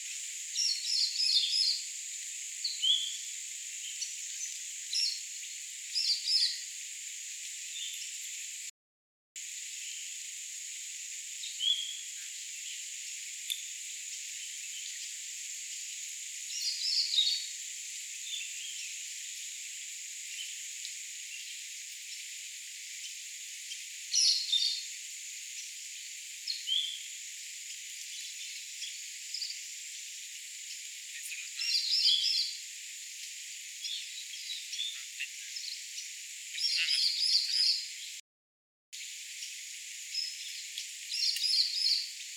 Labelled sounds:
Sultan Tit (Melanochlora sultanea)
- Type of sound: call
- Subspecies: flavocristata
- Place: Huai Mae Priang, Kaeng Krachan District, Phetchaburi, Thailand
- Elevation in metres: 360
- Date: 2022-01-30 10:30